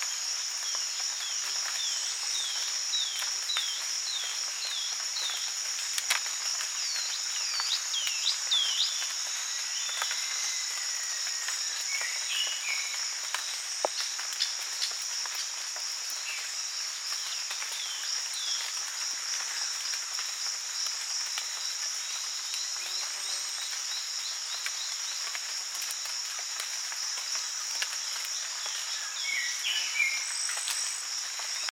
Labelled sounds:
Long-winged Antwren (Myrmotherula longipennis)